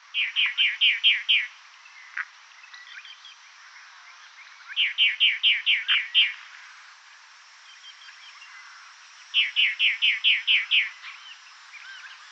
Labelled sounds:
Mangrove Vireo (Vireo pallens)
- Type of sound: song
- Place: Las Coloradas Rd, Yucatan, Mexico
- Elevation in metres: 10
- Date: 2016-08-19 07:30